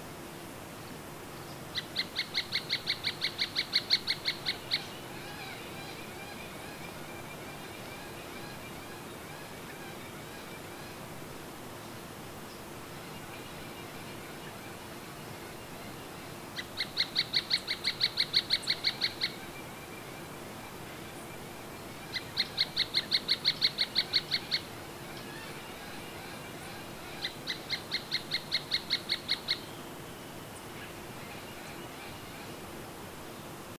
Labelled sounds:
Little Woodpecker (Veniliornis passerinus)
- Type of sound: call